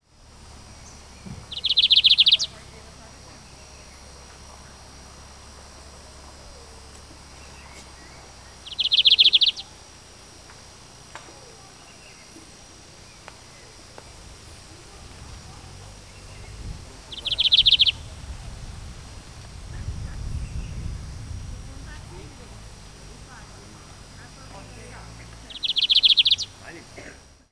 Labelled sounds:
Lined Seedeater (Sporophila lineola)
- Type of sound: song
- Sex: male
- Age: adult
- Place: Floresta Estadual Edmundo Navarro de Andrade (FEENA), Rio Claro, São Paulo, Brazil
- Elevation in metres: 650
- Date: 2019-12-28 12:33